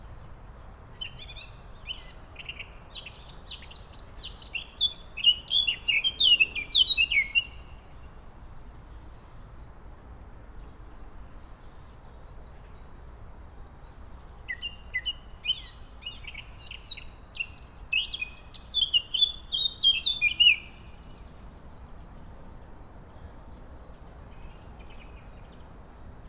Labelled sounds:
Eurasian Blackcap (Sylvia atricapilla)
- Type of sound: song
- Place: Berlin, Berlin, Germany
- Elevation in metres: 40
- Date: 2017-04-08 07:20